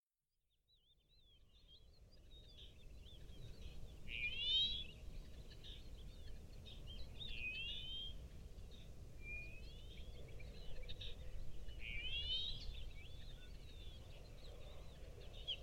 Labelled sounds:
Dupont's Lark (Chersophilus duponti)
- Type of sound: call, song
- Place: Segrià (near Alfés), Lleida, Catalunya, Spain
- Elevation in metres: 200
- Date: 2020-02-28 6:54